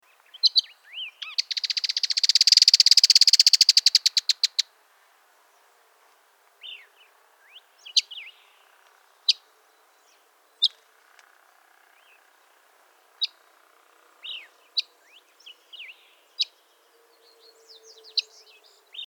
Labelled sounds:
Great Spinetail (Synallaxis hypochondriaca)
- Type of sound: call, song
- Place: NW of San Marcos, Cajamarca, Peru
- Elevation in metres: 2500
- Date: 2010-01-15 13:40